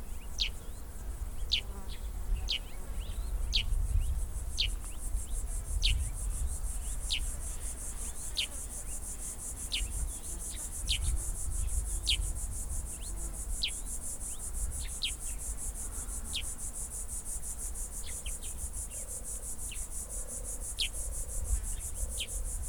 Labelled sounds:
Yellow-throated Sparrow (Gymnoris xanthocollis)